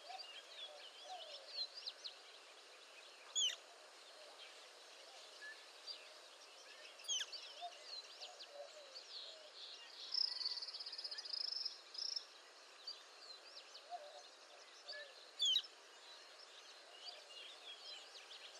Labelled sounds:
White-winged Dove (Zenaida asiatica)
- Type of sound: song